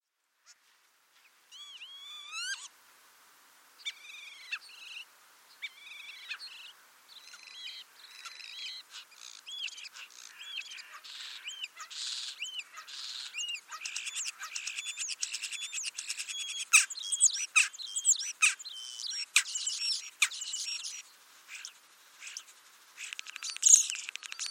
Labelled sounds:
Common Starling (Sturnus vulgaris)
- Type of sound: song
- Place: Levanger, Levanger, Nord-Trøndelag, Norway
- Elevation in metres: 10
- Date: 2017-03-31 10:00